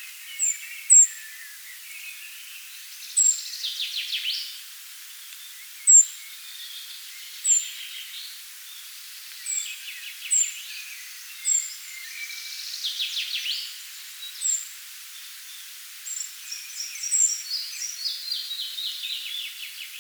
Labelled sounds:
Eurasian Treecreeper (Certhia familiaris)